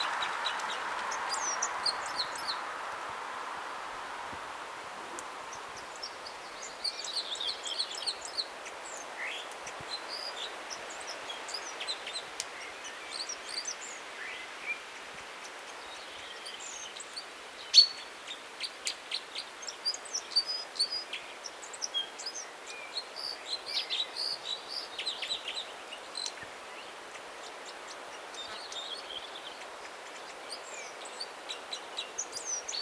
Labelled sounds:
Red Crossbill (Loxia curvirostra)
- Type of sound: call, song
- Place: Gedser village - unspecified, Denmark
- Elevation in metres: 5
- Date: 2016-06-11 14:26
- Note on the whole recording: Not breeding in the area possible 10-15 km to the north. Same as XC325201